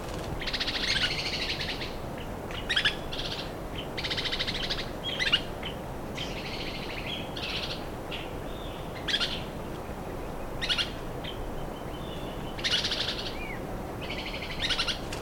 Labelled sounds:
Western Fire-eye (Pyriglena maura)